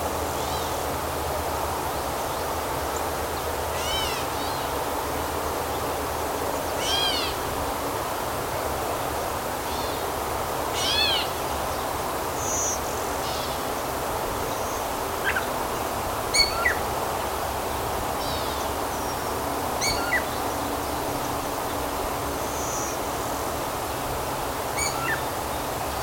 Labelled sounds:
Grey Catbird (Dumetella carolinensis)
- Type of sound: song
- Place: McMaster Conservation Corridor (near Hamilton), Hamilton Division, Ontario, Canada
- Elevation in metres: 110
- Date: 2019-06-03 06:30
- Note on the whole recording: Recorded in a Wet Meadow with a Swift Recorder unit. Grey Catbird initially heard. Blue-winged Warbler, Yellow Warbler, Eastern Towhee also singing. Unknown bird song starts about 15 seconds in